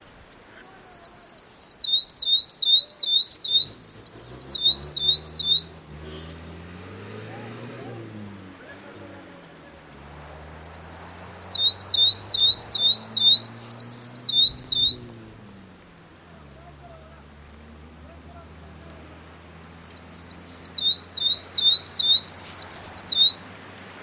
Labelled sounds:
Northern Grosbeak-Canary (Crithagra donaldsoni)
- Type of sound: song
- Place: Yabello-mega road, Ethiopia
- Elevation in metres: 1500
- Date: 2011-02-08 08:45